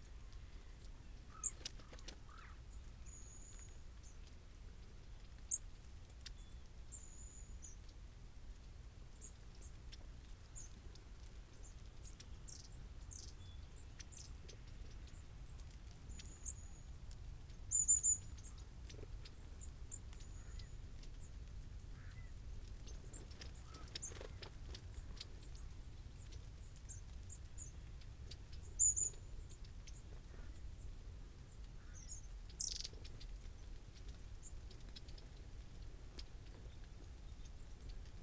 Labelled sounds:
Long-tailed Tit (Aegithalos caudatus)
- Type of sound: call